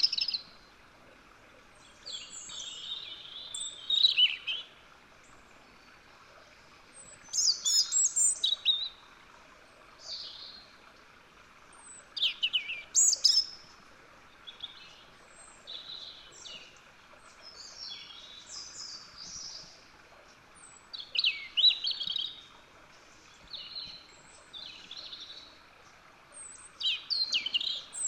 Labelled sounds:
European Robin (Erithacus rubecula)
- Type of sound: song